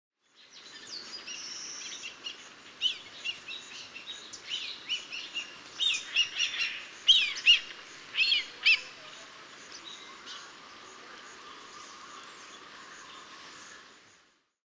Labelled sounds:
Yellow-billed Kite (Milvus aegyptius)
- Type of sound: call
- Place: Abuko Nature Reserve, Gambia
- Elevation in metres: 10
- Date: 2018-06-19 10:30